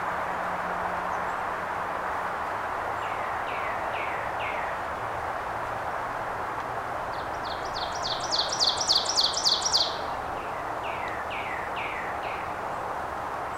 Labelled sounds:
Ovenbird (Seiurus aurocapilla)
- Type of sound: song